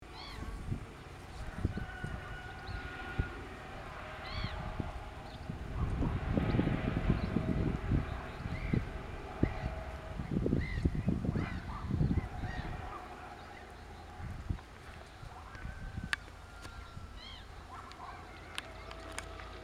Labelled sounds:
Black-headed Gull (Chroicocephalus ridibundus)
- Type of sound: call, flight call
- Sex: female, male
- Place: Medyn, Pidvolochys'kyi district, Ternopil's'ka oblast, Ukraine
- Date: 2018-04-08 10:50